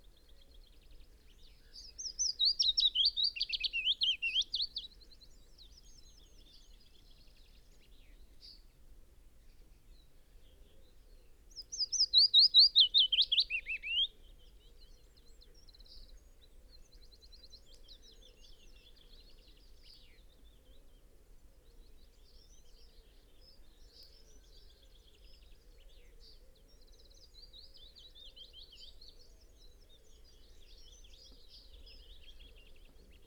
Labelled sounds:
Willow Warbler (Phylloscopus trochilus)
- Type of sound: song